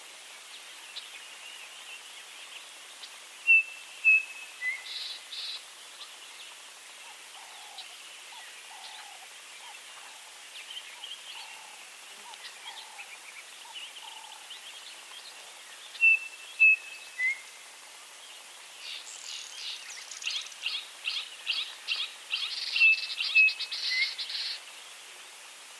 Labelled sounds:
Chinspot Batis (Batis molitor)
- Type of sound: call
- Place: Port Alfred, Western District, Eastern Cape, South Africa
- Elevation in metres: 190
- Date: 2016-07-09 09:00
- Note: Bird seen and heard calling from Acacia Karoo trees near a dry river bed in mid winter